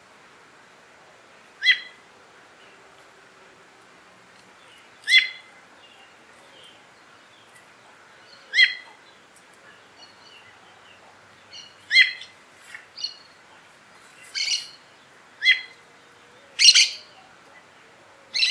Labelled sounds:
Creamy-bellied Thrush (Turdus amaurochalinus)
- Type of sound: call